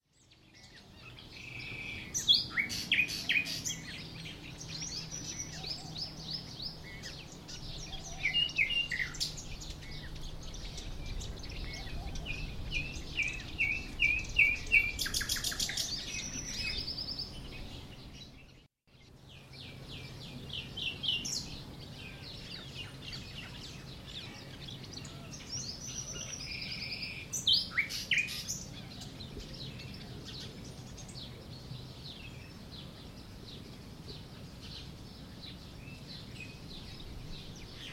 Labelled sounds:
Common Nightingale (Luscinia megarhynchos)
- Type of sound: song
- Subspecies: golzii
- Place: Emirates Palace, Abu Dhabi, United Arab Emirates
- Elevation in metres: 0
- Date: 2017-05-12 10:00